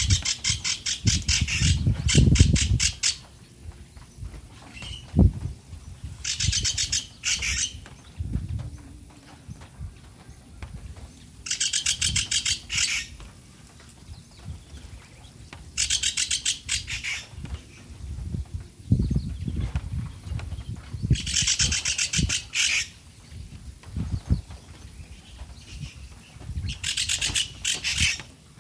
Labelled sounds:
Short-tailed Parrot (Graydidascalus brachyurus)
- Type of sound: alarm call